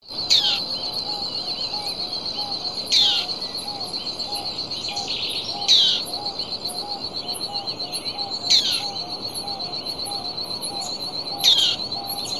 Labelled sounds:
Olive-crowned Yellowthroat (Geothlypis semiflava)
- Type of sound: call
- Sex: female
- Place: Un Poco del Choco, Pichincha, Ecuador
- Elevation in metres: 1700
- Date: 2013-03-23 08:30